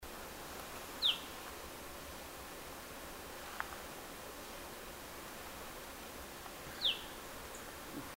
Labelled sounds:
Elegant Euphonia (Chlorophonia elegantissima)
- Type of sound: call
- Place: Finca El Pilar, San Cristobal El Bajo, Sacatepequez, Guatemala
- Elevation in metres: 1700
- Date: 2013-03-04 07:30
- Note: Unseen bird in pine/deciduous forest